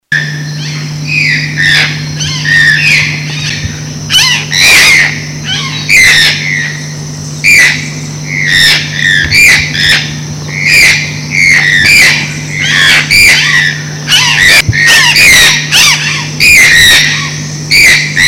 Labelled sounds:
Channel-billed Toucan (Ramphastos vitellinus)
- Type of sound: call, song
- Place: Bairro do Guaraú, Peruíbe, São Paulo State, Brazil
- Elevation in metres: 5
- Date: 2008-11-13 10:00
- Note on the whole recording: Several R.vitellinus singing and call on higth tree, and several Cyanocorax caeruleus (Azure Jay) making alarm calls and attacking them perharps of the nests near. Channel-billed Toucan like to eat eggs, is one of the predator of the Atlantic rainforest